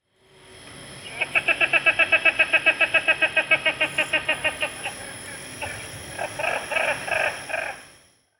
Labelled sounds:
Raja Shelduck (Radjah radjah)
- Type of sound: call
- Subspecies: rufitergum
- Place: Marrakai, Northern Territory, Australia
- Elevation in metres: 10
- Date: 2012-08-16 19:00